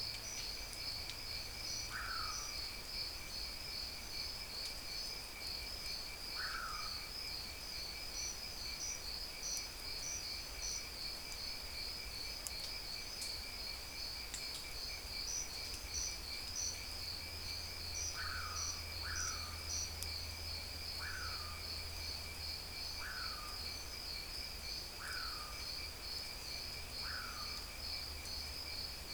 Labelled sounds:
Ocellated Poorwill (Nyctiphrynus ocellatus)
- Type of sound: song